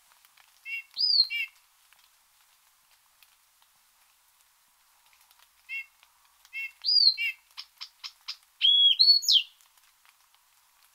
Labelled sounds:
Blyth's Reed Warbler (Acrocephalus dumetorum)